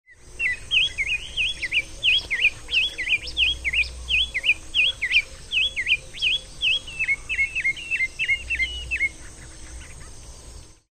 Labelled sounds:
African Thrush (Turdus pelios)